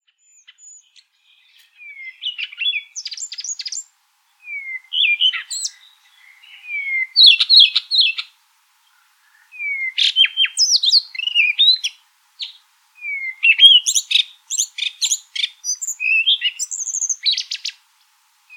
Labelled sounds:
Cape Robin-Chat (Cossypha caffra)
- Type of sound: song
- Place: JB Marks Local Municipality (near Buffelsvallei), Southern DC, North West, South Africa
- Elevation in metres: 1500
- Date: 2021-06-13 06:30